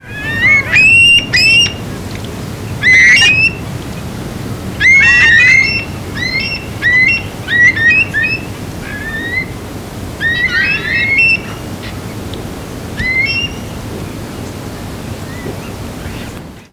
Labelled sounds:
Eurasian Curlew (Numenius arquata)
- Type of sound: flight call
- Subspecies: orientalis
- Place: Boardwalk hide, Mai Po Nature Reserve, Hong Kong, China
- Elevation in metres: 0
- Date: 1991-04-08